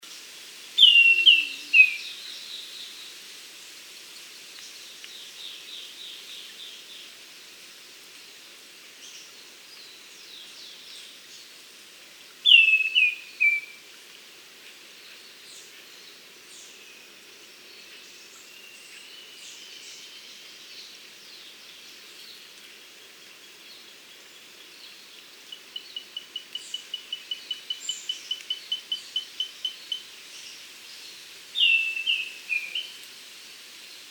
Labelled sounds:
Greenish Schiffornis (Schiffornis virescens)
- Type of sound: song
- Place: Parque do Zizo, Sao Paulo state, Brazil
- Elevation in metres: 700
- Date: 2006-11-08 16:44